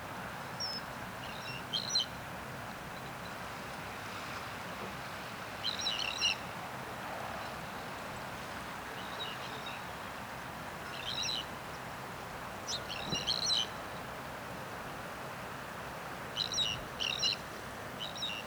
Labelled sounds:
Sandwich Tern (Thalasseus sandvicensis)
- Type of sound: flight call